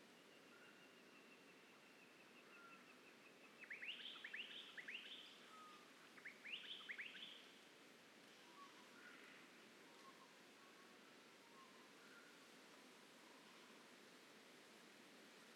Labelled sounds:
White-plumed Honeyeater (Ptilotula penicillata)